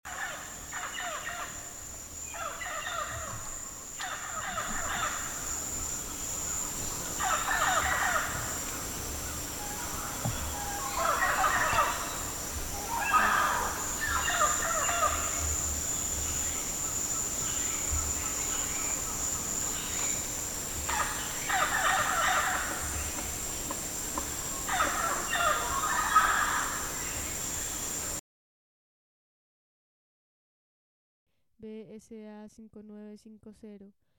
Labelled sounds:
Southern Mealy Amazon (Amazona farinosa)